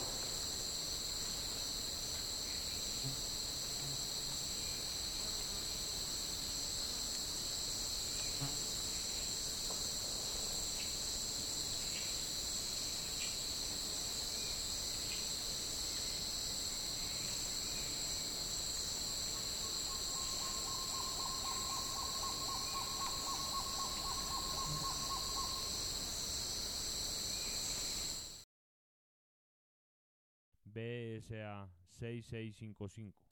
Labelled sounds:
Black-tailed Trogon (Trogon melanurus)